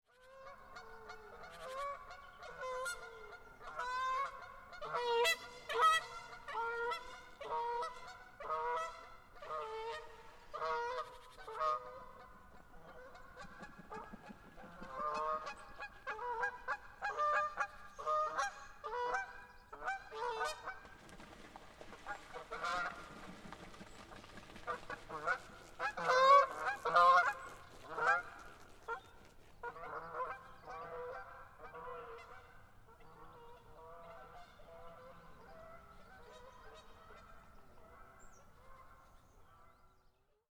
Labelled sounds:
Canada Goose (Branta canadensis)
- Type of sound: alarm call, flight call
- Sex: male
- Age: adult
- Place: Knepp Estate, West Grinstead, West Sussex, England, United Kingdom
- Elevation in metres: 20
- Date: 2021-03-07 09:00
- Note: Three Canada Geese having a fight over territory/mates, over and on the lake. Temperature around 0 degrees centigrade. No altering of recording